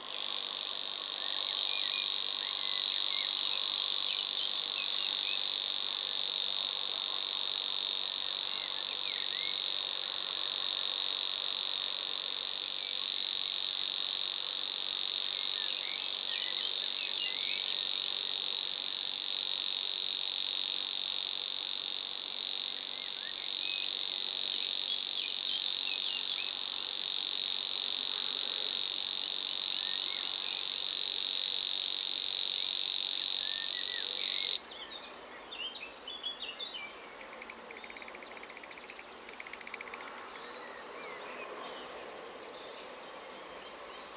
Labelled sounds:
Savi's Warbler (Locustella luscinioides)